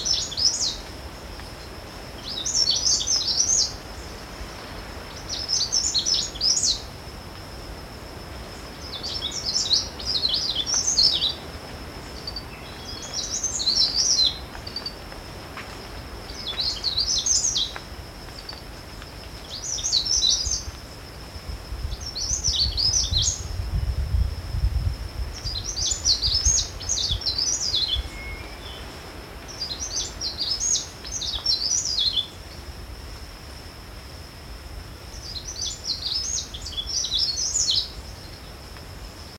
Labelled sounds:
Makira Leaf Warbler (Phylloscopus makirensis)
- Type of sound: song